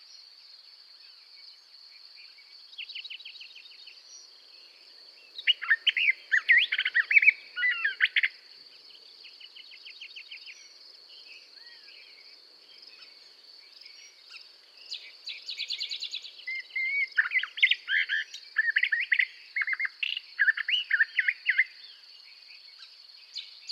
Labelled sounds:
Curve-billed Thrasher (Toxostoma curvirostre)
- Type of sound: song